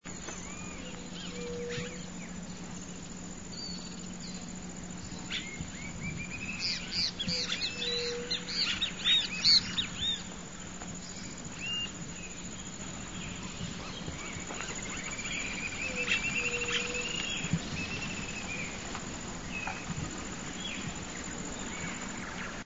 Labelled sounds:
White-tipped Dove (Leptotila verreauxi)
- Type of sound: song
- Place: near Laguna Suarez, Trinidad, Bolivia
- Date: 2000-10-04